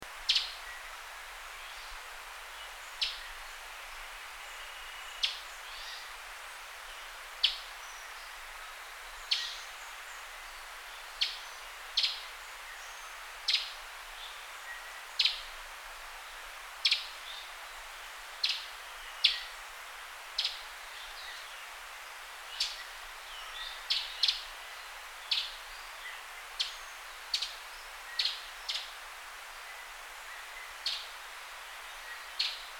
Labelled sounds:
Evergreen Forest Warbler (Bradypterus lopezi)
- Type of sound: call
- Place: Ngurodoto Campsite, Arusha National Park, Arusha Region, Tanzania
- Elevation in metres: 1400
- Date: 1999-09-05 11:20